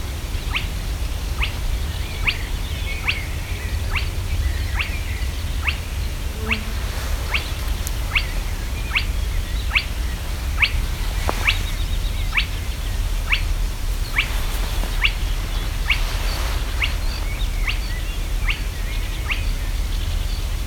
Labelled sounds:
Spotted Crake (Porzana porzana)
- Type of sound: song